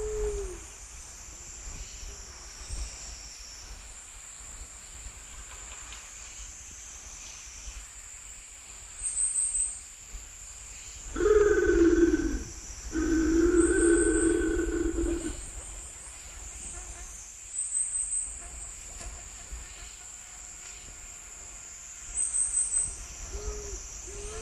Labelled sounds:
Japanese Wood Pigeon (Columba janthina)